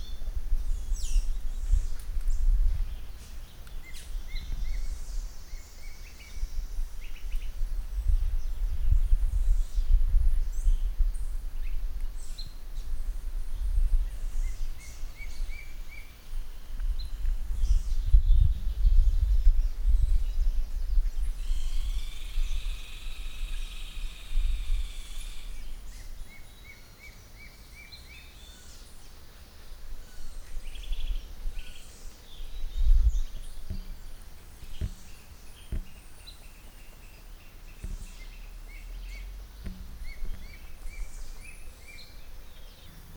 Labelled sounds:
Ornate Hawk-Eagle (Spizaetus ornatus)
- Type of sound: song